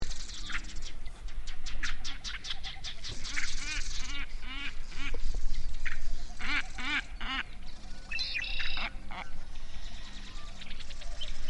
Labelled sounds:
White-faced Ibis (Plegadis chihi)
- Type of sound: alarm call
- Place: Marble Hot Springs Rd, Plumas Cty, California, United States
- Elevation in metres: 1500
- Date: 2012-06-17 06:56
- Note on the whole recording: Birds were performing "figure-8s" flying around tall cattails, presumably their nesting area which I was getting perhaps a bit too close to